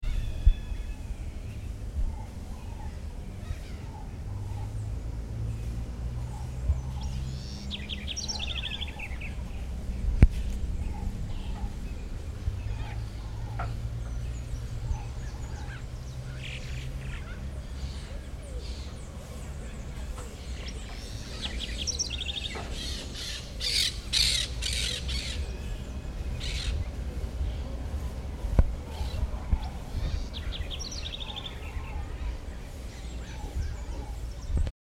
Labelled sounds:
House Wren (Troglodytes aedon)
- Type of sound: call
- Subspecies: musculus
- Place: Pirenópolis, Goiás, Brazil
- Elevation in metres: 800
- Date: 2018-07-13 07:47
- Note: Historical center